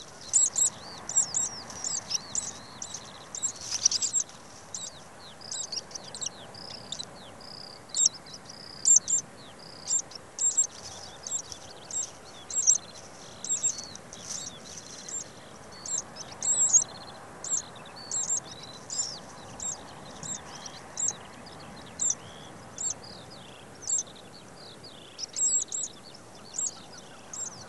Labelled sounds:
Meadow Pipit (Anthus pratensis)
- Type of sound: begging call
- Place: Coddstown, Wexford, County Wexford, Ireland
- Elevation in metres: 0
- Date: 2022-05-11 02:00